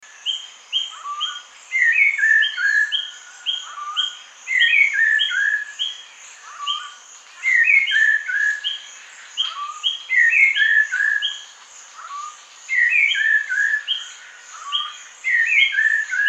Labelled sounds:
Red-capped Robin-Chat (Cossypha natalensis)
- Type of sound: song
- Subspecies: intensa
- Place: Mokwazi Forest, nr Chibaka, Nkhata Bay, Northern Region, Malawi
- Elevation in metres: 600
- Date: 2015-12-03 07:37